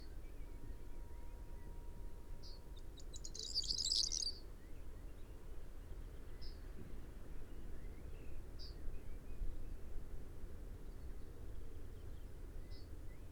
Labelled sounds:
Corn Bunting (Emberiza calandra)
- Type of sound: song
- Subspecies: calandra
- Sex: male
- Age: adult
- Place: Ryedale District, (near Helperthorpe), North Yorkshire, England, United Kingdom
- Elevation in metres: 90
- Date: 2020-04-09 08:01
- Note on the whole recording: Corn bunting song ... dpa 4060s in parabolic to MixPre3 ... not filtered ... background noise